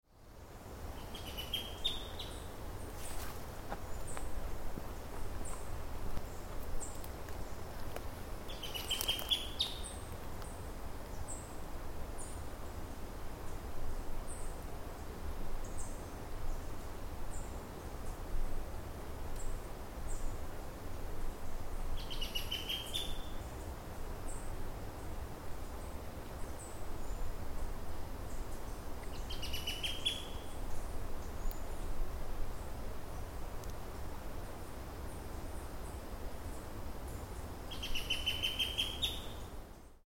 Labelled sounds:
Chestnut-rumped Woodcreeper (Xiphorhynchus pardalotus)
- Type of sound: call
- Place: La Escalera (Bolivar), Venezuela
- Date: 2008-08-14